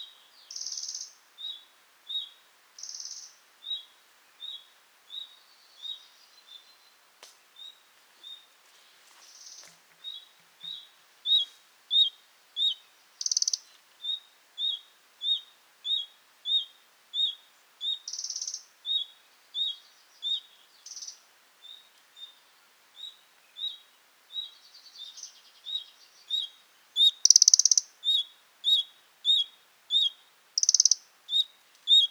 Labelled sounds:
Red-breasted Flycatcher (Ficedula parva)
- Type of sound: call